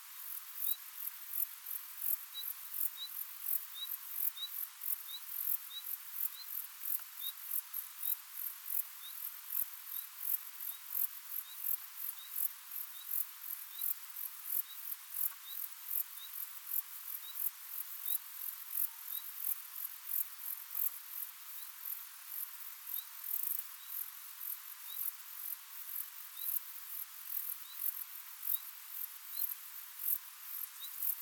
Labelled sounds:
Common Nightingale (Luscinia megarhynchos)